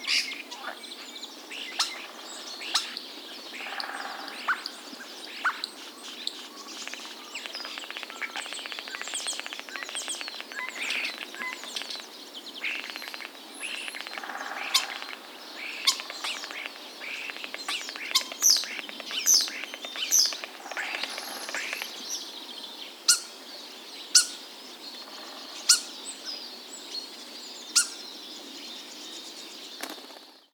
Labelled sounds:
Common Starling (Sturnus vulgaris)